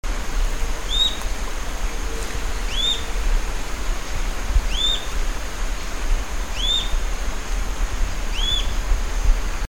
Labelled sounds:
Olivaceous Woodcreeper (Sittasomus griseicapillus)
- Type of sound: monotone fweep
- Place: PROCOSARA, PN San Rafael, Paraguay
- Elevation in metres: 300
- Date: 2007-03-24
- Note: score for single call